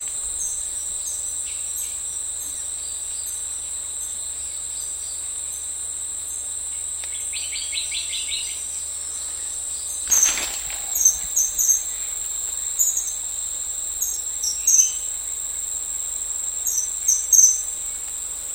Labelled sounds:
Oriental Dwarf Kingfisher (Ceyx erithaca)
- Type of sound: call, song
- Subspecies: motleyi
- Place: Borneo Nature Lodge, Kota Kinabatangan, Sabah, Borneo, Malaysia
- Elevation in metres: 10
- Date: 2013-08-22 12:30